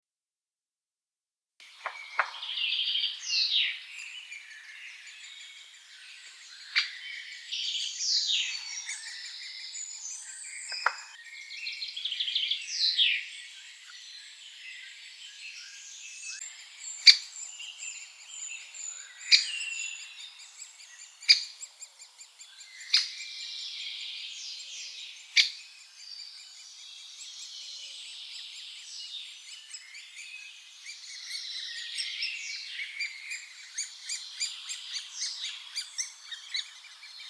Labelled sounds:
Great Spotted Woodpecker (Dendrocopos major)
- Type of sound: begging call, call
- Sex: female, male
- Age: juvenile
- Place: NSG Seeholz (near Dießen am Ammersee), Landsberg/L., Oberbayern, Bayern, Germany
- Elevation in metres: 550
- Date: 2018-06-02 05:47
- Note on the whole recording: two adult Woodpeckers around their breeding cave with non fledged young ones. The knocking at the beginning seems to be a signal for the partner. Then long series of accelerating calls (kixen), very excited, and inbetween the begging of the juveniles